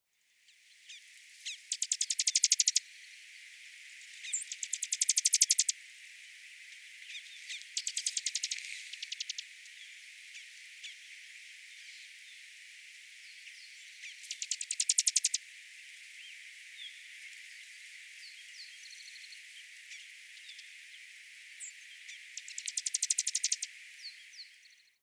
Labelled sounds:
Striped Sparrow (Oriturus superciliosus)
- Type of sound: call
- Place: La Cima, Distrito Federal, Mexico
- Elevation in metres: 3100
- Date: 2016-02-27 09:45